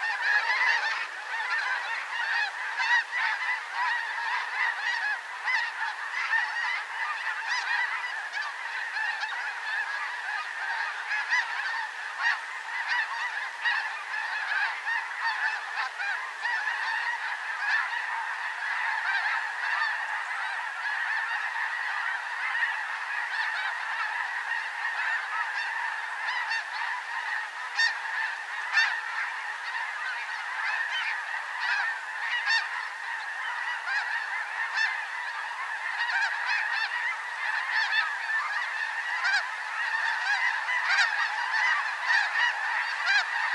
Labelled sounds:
Snow Goose (Anser caerulescens)
- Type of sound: call